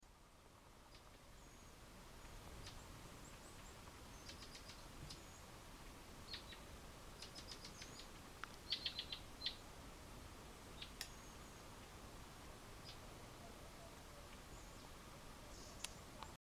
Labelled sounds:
White-tailed Nuthatch (Sitta himalayensis)
- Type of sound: call
- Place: Mukteshwar, India
- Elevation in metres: 2200
- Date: 2011-12-24 13:00